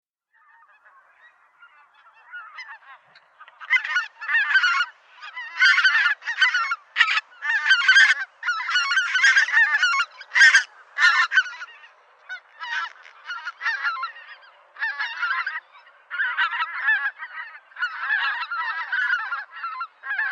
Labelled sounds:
Greater White-fronted Goose (Anser albifrons)
- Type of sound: call
- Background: (Achtergrond: Smient)
- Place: Uitkerkse polders, West-Vlaanderen, Belgium
- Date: 2007-02-04 09:50